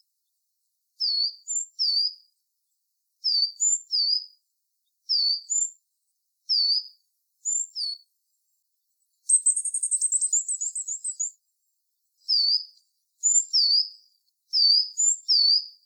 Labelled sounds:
Coal Tit (Periparus ater)
- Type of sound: call